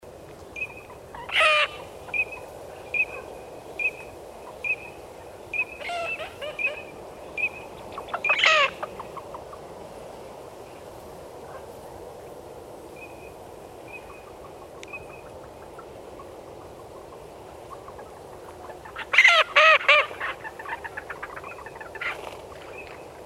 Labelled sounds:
Eurasian Teal (Anas crecca)
- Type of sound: call, song
- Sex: female, male
- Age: adult
- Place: Estany d'Ivars-Vilasana, El Pla d'Urgell, Catalunya, Spain
- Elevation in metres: 240
- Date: 2024-01-02 15:00